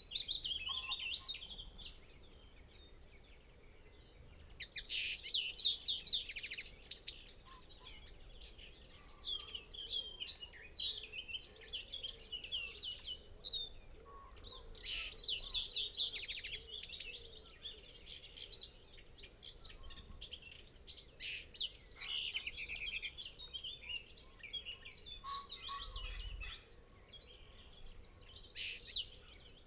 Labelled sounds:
Common Linnet (Linaria cannabina)
- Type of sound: song